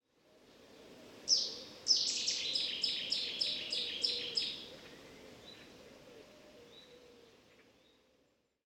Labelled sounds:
Cetti's Warbler (Cettia cetti)
- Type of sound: song
- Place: Arrondissement de Toulouse (near Cornebarrieu), Haute-Garonne, Occitanie, France
- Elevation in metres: 150
- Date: 2023-05-01 08:08